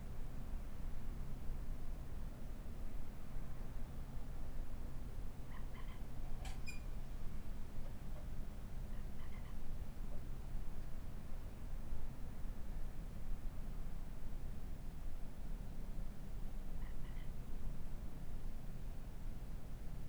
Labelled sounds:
Common Moorhen (Gallinula chloropus)
- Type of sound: call, flight call, nocturnal flight call
- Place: La Boette (near Loire-Authion), Maine-et-Loire, Pays de la Loire, France
- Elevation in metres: 20
- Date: 2024-02-10 04:00
- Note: ID ?